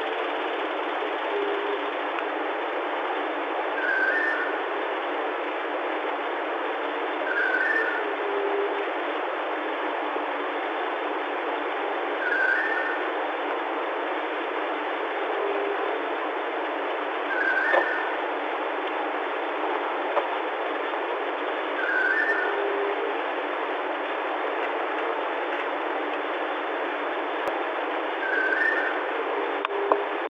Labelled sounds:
Long-tailed Manakin (Chiroxiphia linearis)
- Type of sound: song